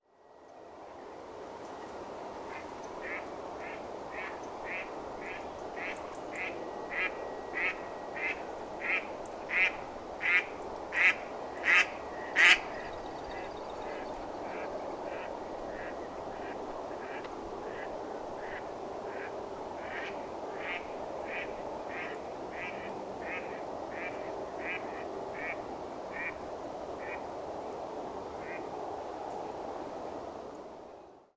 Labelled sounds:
Mallard (Anas platyrhynchos)
- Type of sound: flight call
- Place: Marjal dels Moros (Sagunt), Valencia, Comunidad Valenciana, Spain
- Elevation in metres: 0
- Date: 2021-01-15 09:32
- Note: Zona de carrizal con claros y árboles de ribera, cerca de zonas inundadas